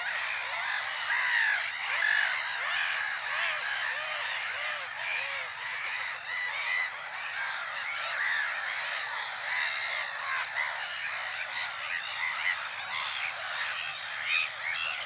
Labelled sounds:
Black-headed Gull (Chroicocephalus ridibundus)